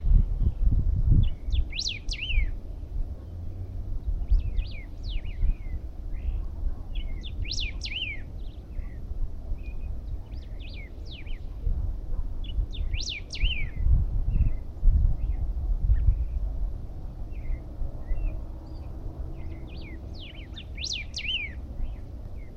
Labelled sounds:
Golden-billed Saltator (Saltator aurantiirostris)
- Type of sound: song
- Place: Villa Carlos Paz, Punilla, Córdoba, Argentina
- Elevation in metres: 900
- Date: 2018-01-07 19:38
- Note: Se escuchabasu canto entre el monte nativo